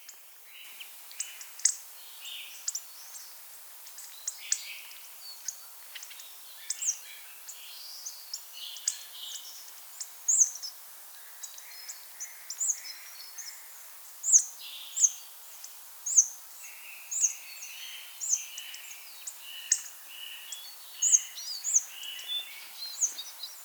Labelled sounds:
Hawfinch (Coccothraustes coccothraustes)
- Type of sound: call, song
- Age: adult
- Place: Hagenheimer Wald Süd, Hofstetten (near Landsberg), Upper Bavaria, Bavaria, Germany
- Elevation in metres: 700
- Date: 2021-03-08 16:53
- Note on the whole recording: about 8 Coccothraustes in the top of big trees, sing their typical calls in serie, combined with even typical high-frequented sih-sounds. The group of Siskins, coming nearer inbetween, also sing. Two Song Thrushs in the background